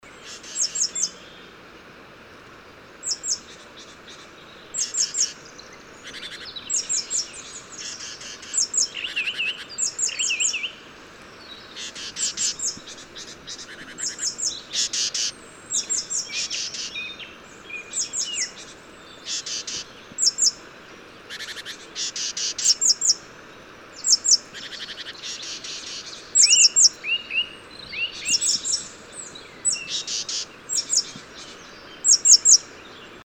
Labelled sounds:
Great Tit (Parus major)
- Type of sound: call
- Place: El Baix Llobregat (near Abrera), Barcelona, Catalunya, Spain
- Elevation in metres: 90
- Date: 2018-03-04 10:00